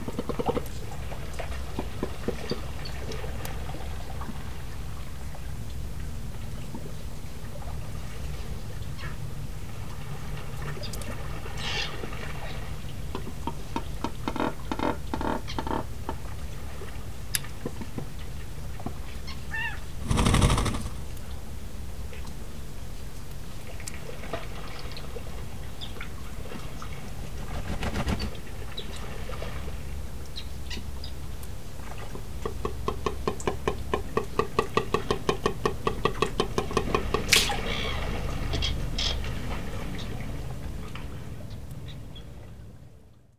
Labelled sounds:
Spotted Shag (Phalacrocorax punctatus)
- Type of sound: call